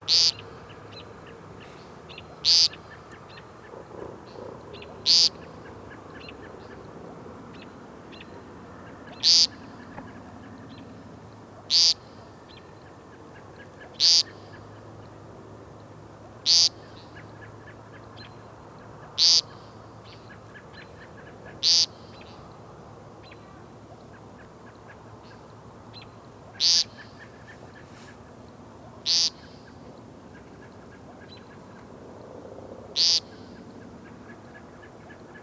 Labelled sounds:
American Woodcock (Scolopax minor)
- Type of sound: song
- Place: Maumee Bay SP, Ohio, United States
- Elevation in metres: 180
- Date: 2018-05-08 21:35
- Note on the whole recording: Natural vocalization. Beent and same bird as XC418099